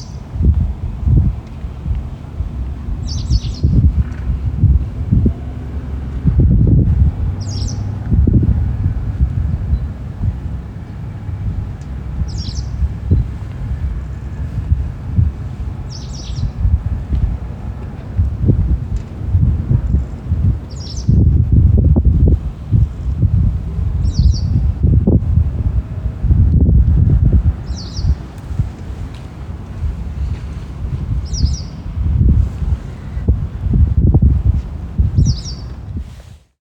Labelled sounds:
White Wagtail (Motacilla alba)